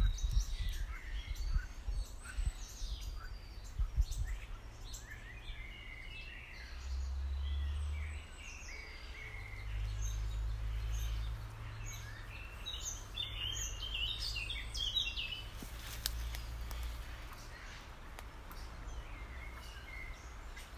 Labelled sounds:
Common Starling (Sturnus vulgaris)